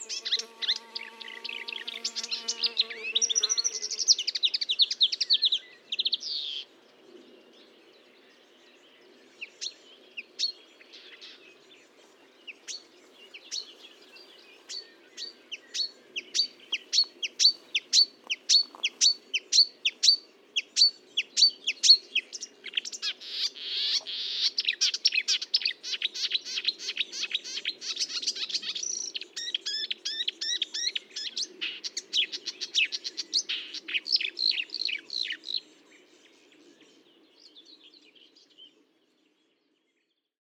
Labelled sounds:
Marsh Warbler (Acrocephalus palustris)
- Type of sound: song